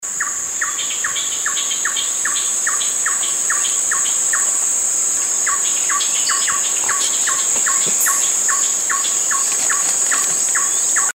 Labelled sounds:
Bold-striped Tit-Babbler (Mixornis bornensis)
- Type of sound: song
- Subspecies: montanus
- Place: Lower Kinabatangan River, Sabah, Borneo, Malaysia
- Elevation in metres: 0
- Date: 2009-08-07